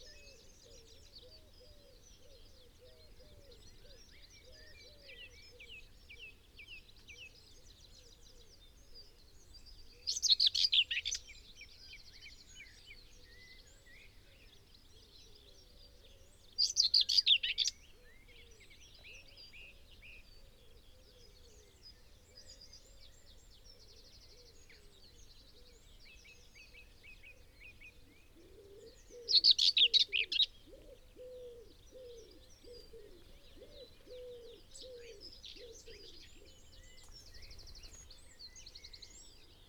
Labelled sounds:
Common Whitethroat (Curruca communis)
- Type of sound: song